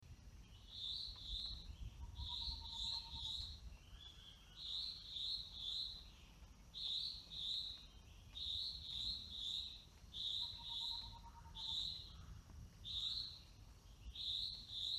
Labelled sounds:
Yellow-bellied Bulbul (Alophoixus phaeocephalus)
- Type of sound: alarm call
- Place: Taman Negara National Park, Malaysia
- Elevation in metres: 110
- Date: 2018-08-02 06:56